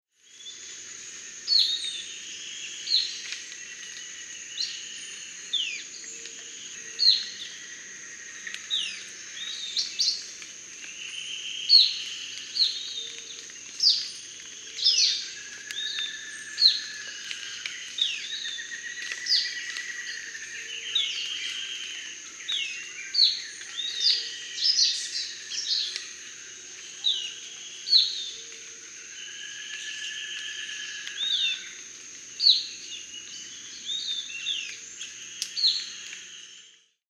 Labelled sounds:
Dot-winged Antwren (Microrhopias quixensis)
- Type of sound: call
- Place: Carara NP area, Puntarenas, Costa Rica
- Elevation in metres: 10
- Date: 2010-03-23 07:00
- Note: (Background: Barred Antshrike, Dusky Antbird, Piratic Flycatcher, Lesser Greenlet)